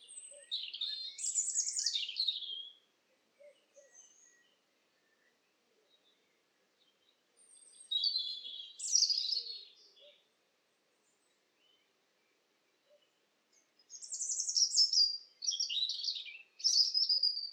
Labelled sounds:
European Robin (Erithacus rubecula)
- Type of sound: song